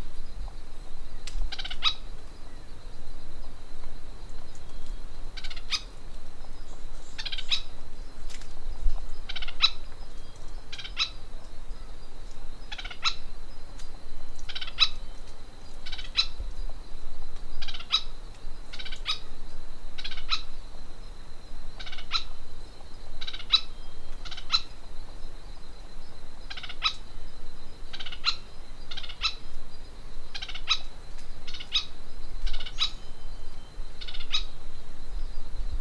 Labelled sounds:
Rufous-capped Spinetail (Synallaxis ruficapilla)
- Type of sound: song